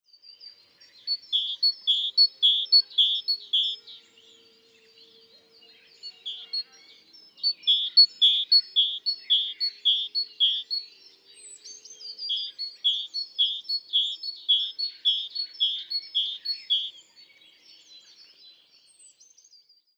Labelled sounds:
Great Tit (Parus major)
- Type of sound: song
- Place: Källedalen, Fröstorp, Tibro, Västergötland, Sweden
- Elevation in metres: 140
- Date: 2018-04-22 09:13